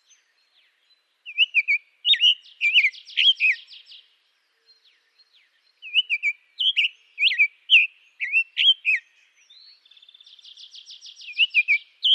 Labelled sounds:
Summer Tanager (Piranga rubra)
- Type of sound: song